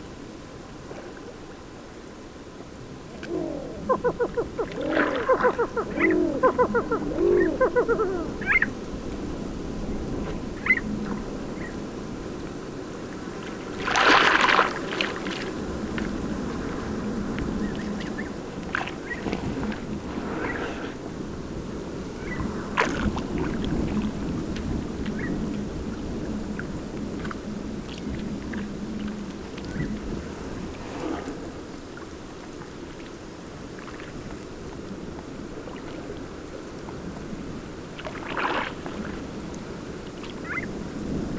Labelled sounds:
Giant Coot (Fulica gigantea)
- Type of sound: call
- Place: Colquepata, Paucartambo Province, Cusco, Peru
- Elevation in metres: 4000
- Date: 2018-05-20 14:50
- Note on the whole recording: From rather long distance